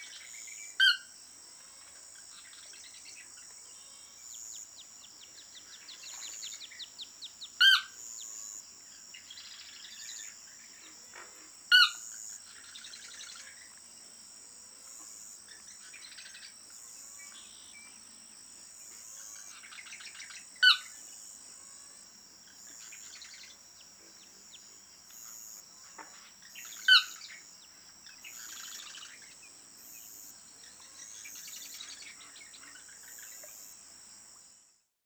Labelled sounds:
Sora (Porzana carolina)
- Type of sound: call